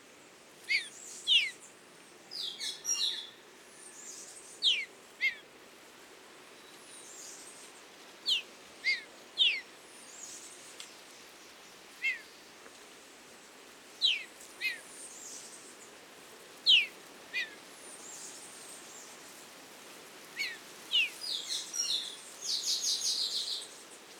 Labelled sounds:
Lesser Antillean Saltator (Saltator albicollis)